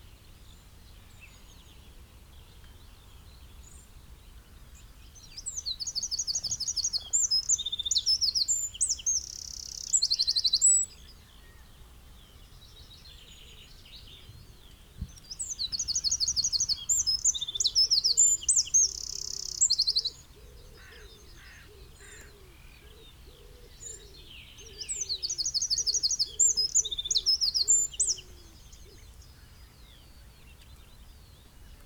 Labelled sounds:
Eurasian Wren (Troglodytes troglodytes)
- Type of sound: song